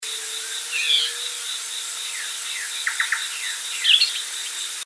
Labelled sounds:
Chivi Vireo (Vireo chivi)
- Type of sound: call
- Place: Quebrada Upaquihua, Peru
- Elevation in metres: 300
- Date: 2002-08-13 10:30
- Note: Natural calls (possibly mobbing a snake?) from unseen bird in canopy of semi-deciduous forest